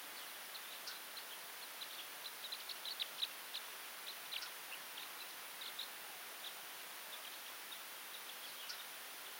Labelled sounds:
Red Crossbill (Loxia curvirostra)
- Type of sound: call, flight call
- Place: Monfragüe (near Serradilla), Cáceres, Extremadura, Spain
- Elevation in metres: 300
- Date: 2019-01-16 9:18